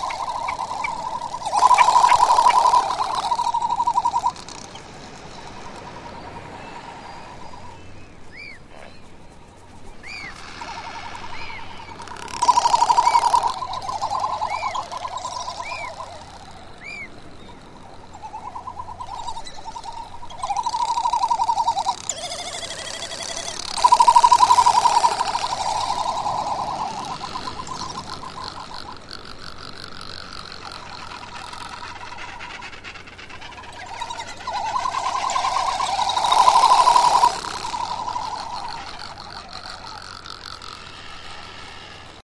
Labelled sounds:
Great Frigatebird (Fregata minor)
- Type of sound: song